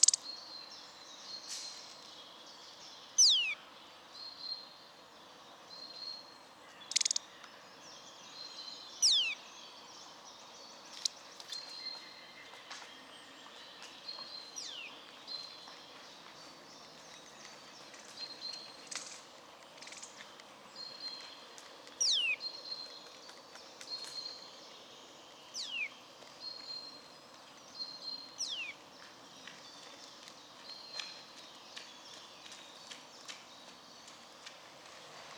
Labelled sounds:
Eurasian Nuthatch (Sitta europaea)